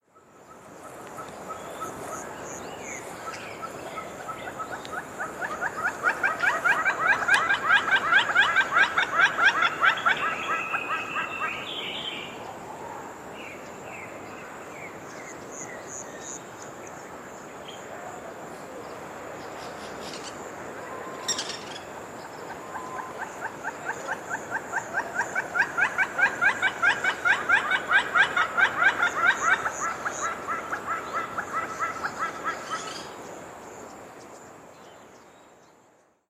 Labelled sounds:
Western Red-billed Hornbill (Tockus kempi)
- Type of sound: call, song
- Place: Serrekunda, Kanifing Municipal Council, West Coast Region, Gambia
- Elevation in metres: 10
- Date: 2017-02-12 18:55
- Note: 2 Birds singing. Male displaying and pumping its feathers